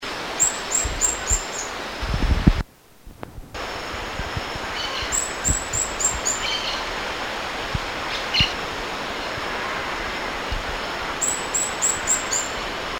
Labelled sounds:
Fine-barred Piculet (Picumnus subtilis)
- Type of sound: call
- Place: Rio Purus, state of Acre, Brazil
- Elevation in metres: 100
- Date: 2007-08-30 10:00
- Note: bamboo forest